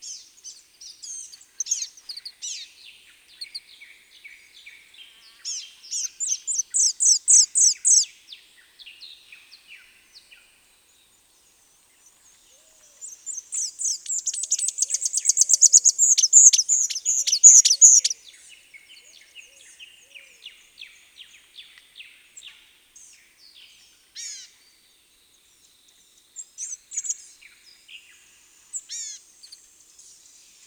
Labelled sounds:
Western Spindalis (Spindalis zena)
- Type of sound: song